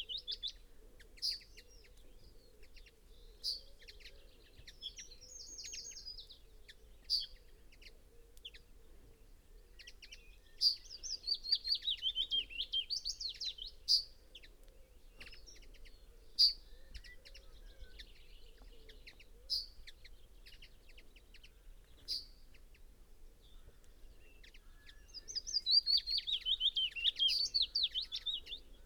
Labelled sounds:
Willow Warbler (Phylloscopus trochilus)
- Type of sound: song